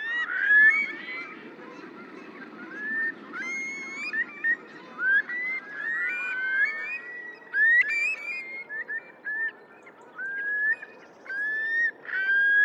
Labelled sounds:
Eurasian Curlew (Numenius arquata)